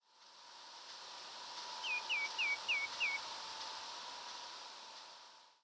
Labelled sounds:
Common Greenshank (Tringa nebularia)
- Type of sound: nocturnal flight call
- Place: Cassen, Landes, Nouvelle-Aquitaine, France
- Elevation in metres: 50
- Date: 2020-08-03 03:32
- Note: high pas filter (1200 Hz, 12db), fade in, fade out, amplification +15 db